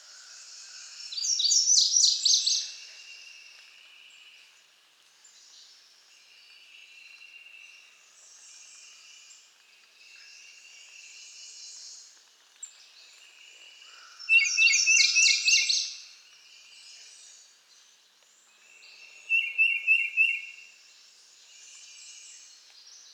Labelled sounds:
Indigo Bunting (Passerina cyanea)
- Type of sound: song